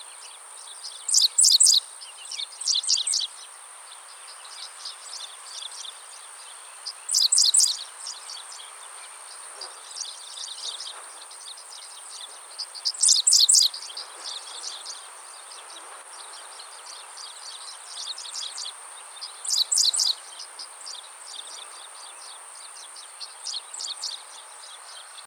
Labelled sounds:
Dickcissel (Spiza americana)
- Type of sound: song